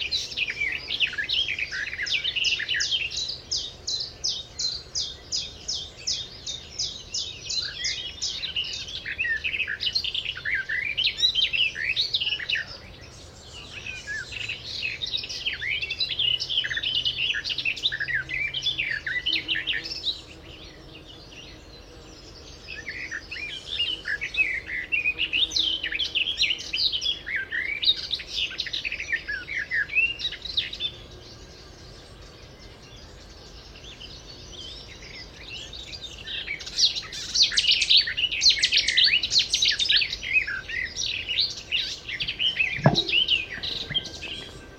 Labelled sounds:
Garden Warbler (Sylvia borin)
- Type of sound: song